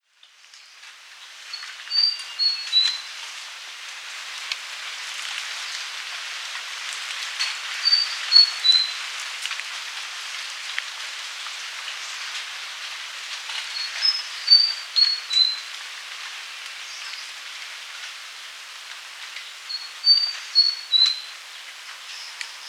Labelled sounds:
White-throated Fantail (Rhipidura albicollis)
- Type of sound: song
- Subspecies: celsa
- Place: Doi Lang West Slope, Doi Pha Hom Pok National Park, Fang, Chiang Mai, Thailand
- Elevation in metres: 1600
- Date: 2023-04-12 10:54